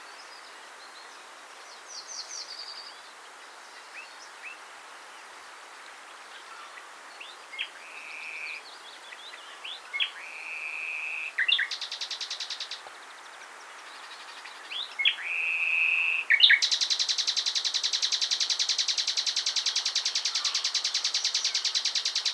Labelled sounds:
Common Nightingale (Luscinia megarhynchos)
- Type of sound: song